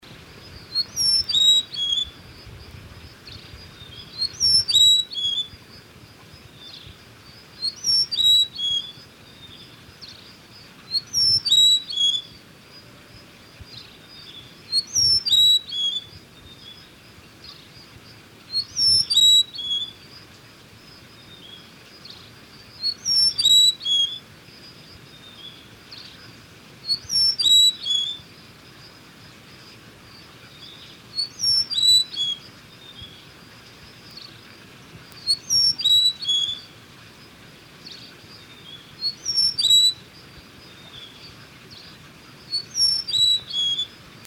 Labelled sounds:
Slaty-backed Nightingale-Thrush (Catharus fuscater)
- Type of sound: song
- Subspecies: fuscater
- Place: Loja: Celica mts.: w-slope between Celica and Guachanamá, Ecuador
- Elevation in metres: 2335
- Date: 1991-02-07 17:30